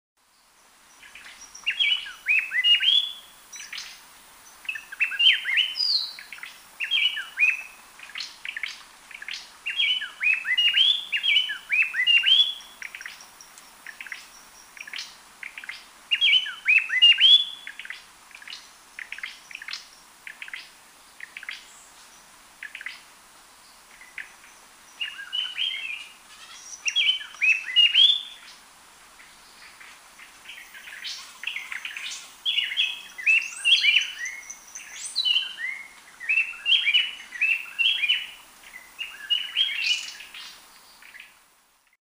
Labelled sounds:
Grey-breasted Wood Wren (Henicorhina leucophrys)
- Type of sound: alarm call, song
- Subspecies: hilaris
- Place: Esmeraldas: San Vicente Alto, Cordillera de Lachas, Cotacachi-Cayapas Ecological Reserve, Ecuador
- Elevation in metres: 1750